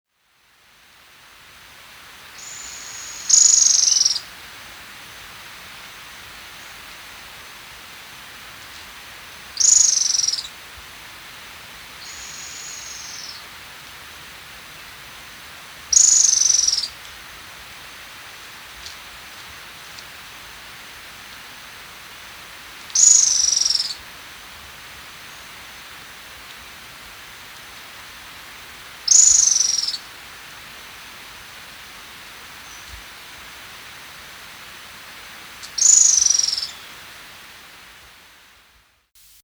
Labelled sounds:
Spotted Barbtail (Premnoplex brunnescens)
- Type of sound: song
- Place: Peru Yanachaga Chemillen, Peru
- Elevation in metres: 1000